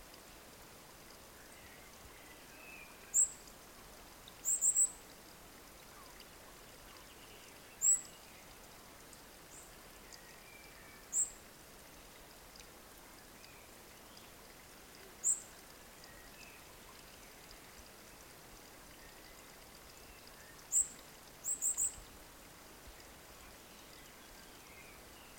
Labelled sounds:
Goldcrest (Regulus regulus)
- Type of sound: call